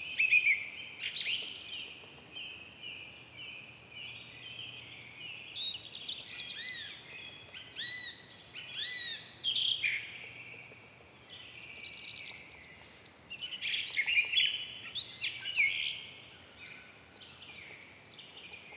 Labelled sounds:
Song Thrush (Turdus philomelos)
- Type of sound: song